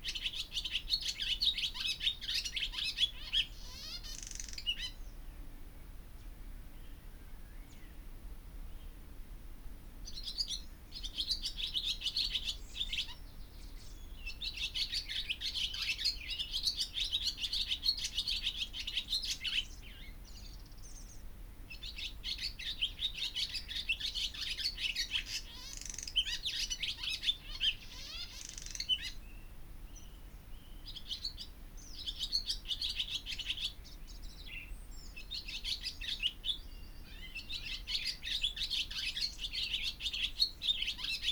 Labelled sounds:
Barn Swallow (Hirundo rustica)
- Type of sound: song